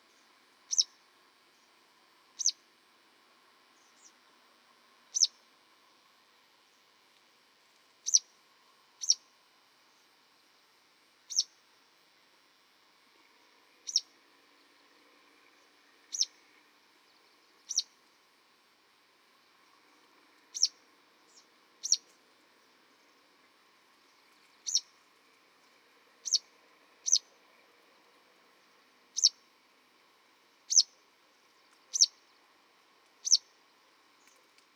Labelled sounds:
Citrine Wagtail (Motacilla citreola)
- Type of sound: flight call
- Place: Slyudyansky District, Irkutsk Oblast, Russian Federation
- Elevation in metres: 460
- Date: 2019-06-27 18:00